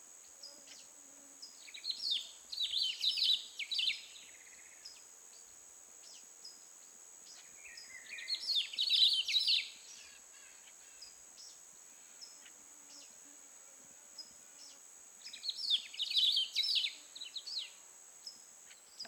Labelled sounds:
Black-throated Saltator (Saltatricula atricollis)
- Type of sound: song